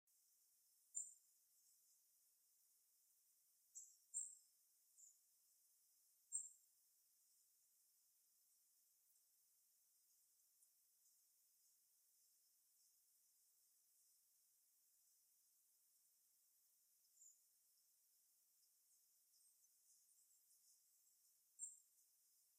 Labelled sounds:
European Robin (Erithacus rubecula)
- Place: Arrondissement de l'Haÿ-les-Roses (near Rungis), Val-de-Marne, Île-de-France, France
- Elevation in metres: 80
- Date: 2021-12-25 15:53
- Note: Colon punctuation mark call The call spectrograph looks like a colon punctuation mark with centers of each "dot" at 7 500 and 8 500 Hz. Modification High-pass > 5 000 Hz